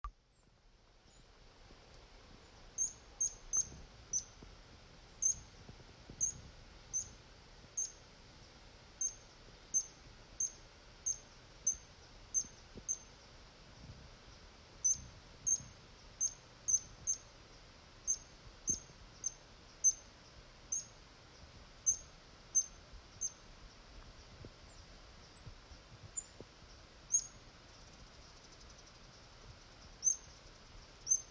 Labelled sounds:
Blue-throated Mountaingem (Lampornis clemenciae)
- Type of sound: call
- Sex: male
- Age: adult
- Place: Madera Canyon, Santa Rita Lodge, Santa Cruz County, Arizona, United States
- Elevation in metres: 1500
- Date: 2019-01-10 08:00